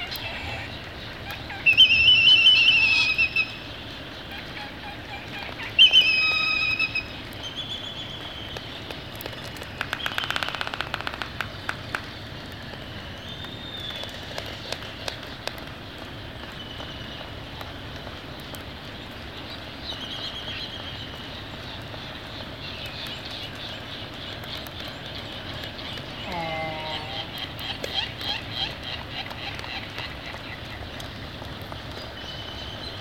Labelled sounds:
Laysan Albatross (Phoebastria immutabilis)